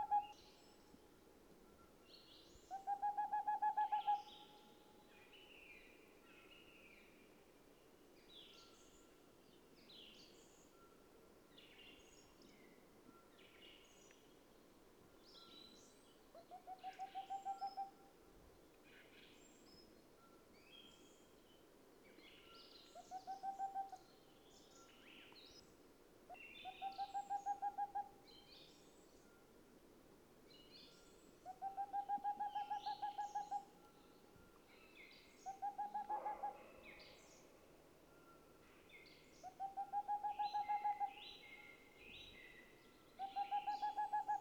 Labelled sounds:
Boreal Owl (Aegolius funereus)
- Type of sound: song